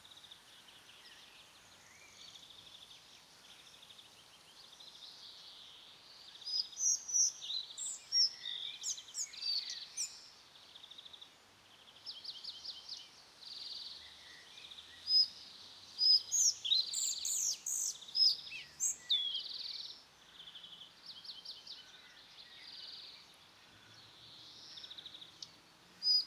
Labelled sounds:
Collared Flycatcher (Ficedula albicollis)